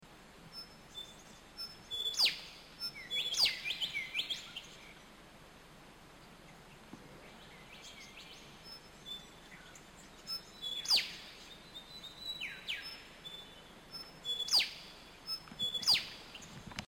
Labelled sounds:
Pilotbird (Pycnoptilus floccosus)
- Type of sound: call
- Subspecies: sandlandi
- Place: Wirrawilla Rainforest walk, Toolangi, Victoria, Australia
- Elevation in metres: 650
- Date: 2016-01-03 12:00
- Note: A bird calling from beside a path in a rainforest